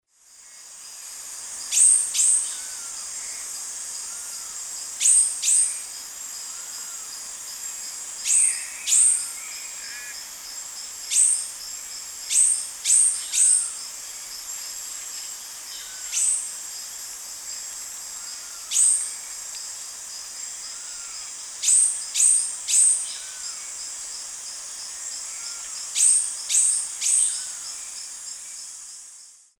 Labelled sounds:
Golden-chested Tanager (Bangsia rothschildi)
- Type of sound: call
- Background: Rufous Piha (Lipaugus unirufus), Western Dwarf Squirrel (Microsciurus mimulus)
- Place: Esmeraldas: Cooperativa Nueva Aurora, Río Guadero, Ecuador
- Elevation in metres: 350
- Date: 2001-04-21